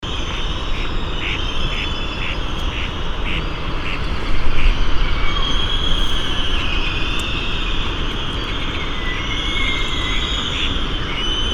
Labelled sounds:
Laysan Duck (Anas laysanensis)
- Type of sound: call
- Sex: female, male
- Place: Sand Island Midway Atoll, United States
- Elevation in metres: 10
- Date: 2012-03-18 11:15
- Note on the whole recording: Laysan duck soundscape ... parabolic